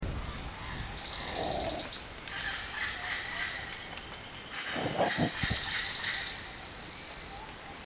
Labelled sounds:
Blue-crowned Manakin (Lepidothrix coronata)
- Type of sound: call
- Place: Departamento de Choco; Parque Nacional Natural Ensenada de Utria, Colombia
- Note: Previously published on AVoCet as AV9229. Certainty: 100%. ID determined by: seen. GPS: GeoHack